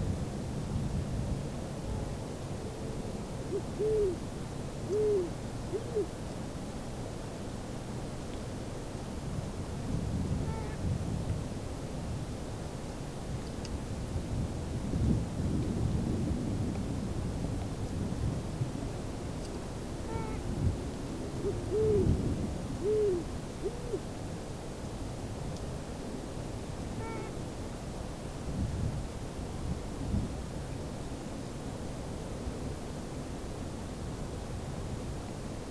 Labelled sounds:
Great Horned Owl (Bubo virginianus)
- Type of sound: call